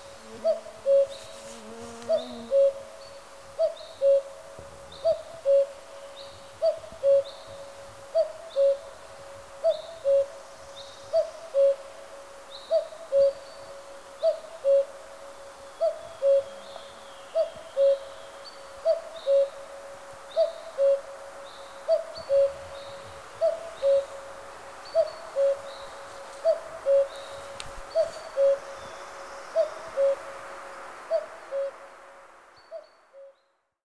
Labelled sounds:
Common Cuckoo (Cuculus canorus)
- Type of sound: song